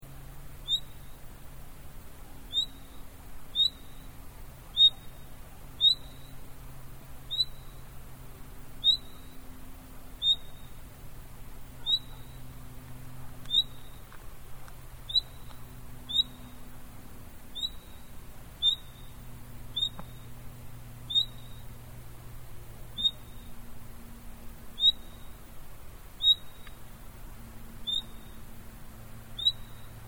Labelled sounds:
Common Nightingale (Luscinia megarhynchos)
- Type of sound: call
- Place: Kijfhoek, Meijendel, Zuid-Holland, Netherlands
- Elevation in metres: 0
- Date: 2009-07-16 21:30
- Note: same indiv as other recording at this date and place